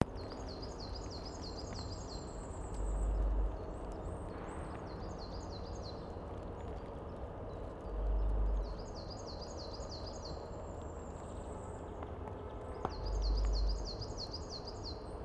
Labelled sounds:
Marsh Tit (Poecile palustris)
- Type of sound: song
- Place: Davydiv, Pustomytivs'kyi district, L'vivs'ka oblast, Ukraine
- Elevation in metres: 340
- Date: 2021-04-13 14:00